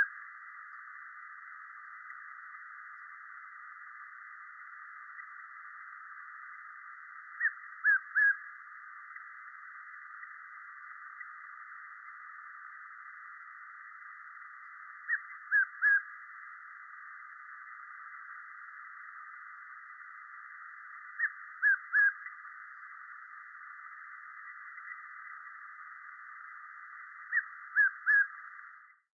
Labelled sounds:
Tawny Antpitta (Grallaria quitensis)
- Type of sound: song